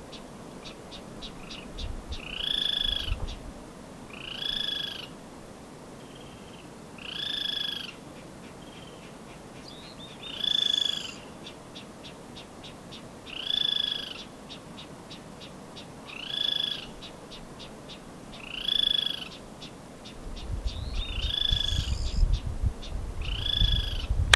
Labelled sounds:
Pale-bellied Tapaculo (Scytalopus griseicollis)
- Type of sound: call